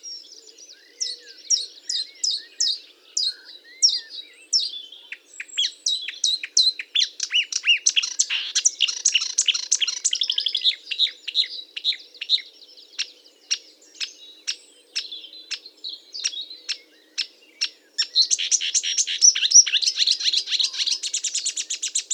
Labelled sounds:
Marsh Warbler (Acrocephalus palustris)
- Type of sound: song